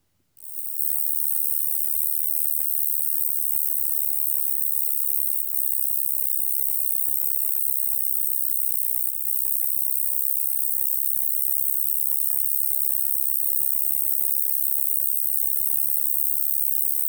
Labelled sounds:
Roesel’s Bush-cricket (Roeseliana roeselii)
- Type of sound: calling song